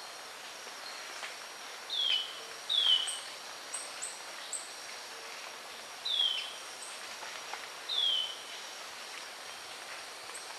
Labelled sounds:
Alagoas Antwren (Myrmotherula snowi)
- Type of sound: song